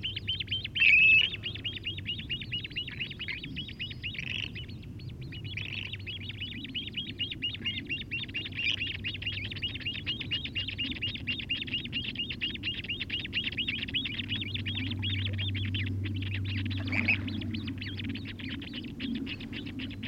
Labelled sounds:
Clark's Grebe (Aechmophorus clarkii)